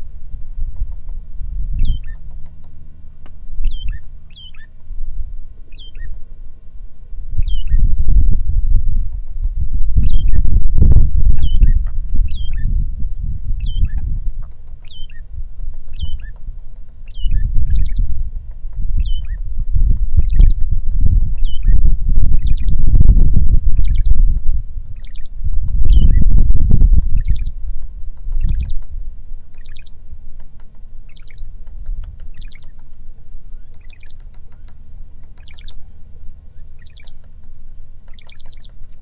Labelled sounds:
Loggerhead Shrike (Lanius ludovicianus)
- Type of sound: song